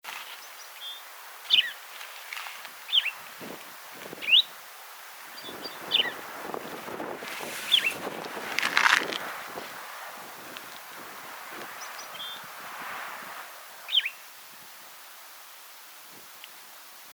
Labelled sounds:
Grey Vireo (Vireo vicinior)
- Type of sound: song
- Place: Lincoln County, Nevada, United States
- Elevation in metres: 1900
- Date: 2018-04-28 18:30